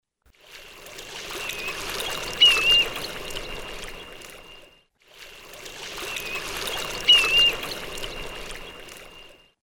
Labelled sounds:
Grey Plover (Pluvialis squatarola)
- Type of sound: flight call
- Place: Guayas: "Ecuasal", near Salinas, Santa Elena Peninsula, Ecuador
- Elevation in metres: 10